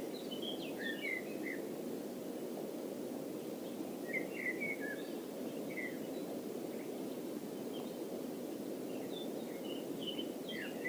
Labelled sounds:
Common Blackbird (Turdus merula)
- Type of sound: song